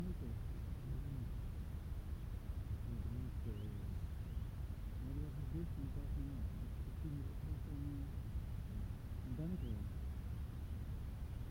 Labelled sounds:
Spotted Redshank (Tringa erythropus)
- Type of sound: flight call
- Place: Wellerlooi, Bergen, Limburg, Netherlands
- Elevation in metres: 30
- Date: 2021-09-19 09:01